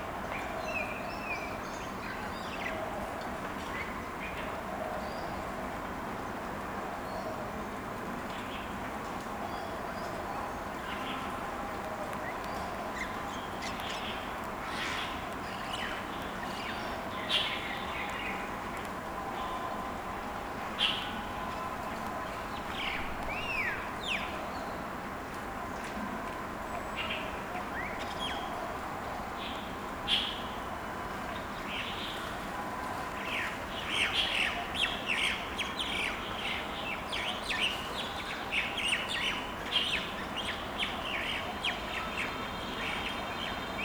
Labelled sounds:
Crested Myna (Acridotheres cristatellus)